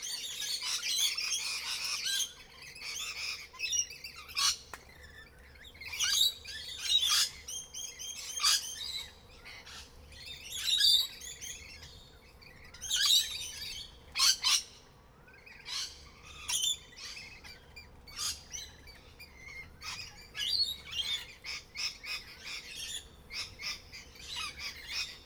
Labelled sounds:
Rainbow Lorikeet (Trichoglossus moluccanus)